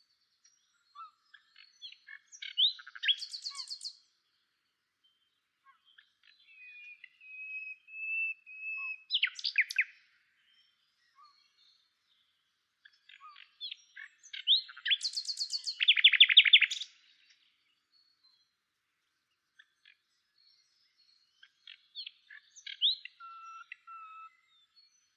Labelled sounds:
Common Nightingale (Luscinia megarhynchos)
- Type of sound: song